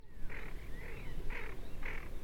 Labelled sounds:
Tufted Duck (Aythya fuligula)
- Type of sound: flight call
- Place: Hensies, Hainaut, Wallonie, Belgium
- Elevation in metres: 20
- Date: 2020-05-24 17:00
- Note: Not filtered, Telinga Pro 5 + Mixpre 3